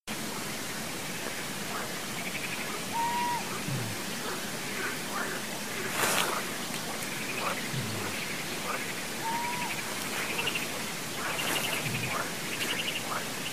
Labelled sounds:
Little Owl (Athene noctua)
- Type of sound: call
- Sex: male
- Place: Çuxanlı, Səlyan, Azerbaijan
- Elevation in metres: -30
- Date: 2017-05-08 03:30